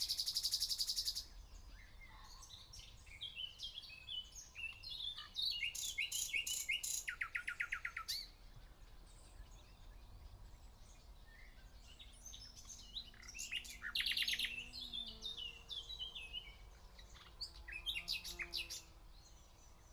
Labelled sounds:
Common Nightingale (Luscinia megarhynchos)
- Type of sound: song